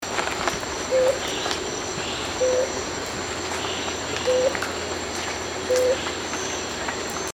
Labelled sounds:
Blue Ground Dove (Claravis pretiosa)
- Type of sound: call
- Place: La Selva, Sarapiqui, Heredia, Costa Rica
- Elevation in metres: 70
- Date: 2019-07-19 07:30